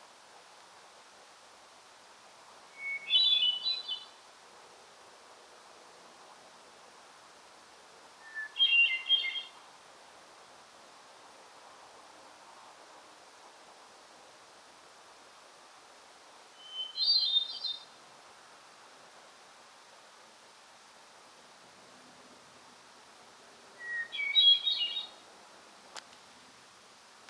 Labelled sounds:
Hermit Thrush (Catharus guttatus)
- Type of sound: song